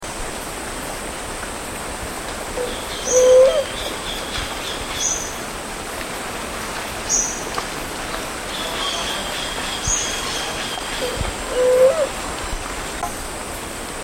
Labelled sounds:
Scarlet-breasted Fruit Dove (Ptilinopus bernsteinii)
- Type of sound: song
- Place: Foli, Halmahera, Indonesia
- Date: 2006-09-07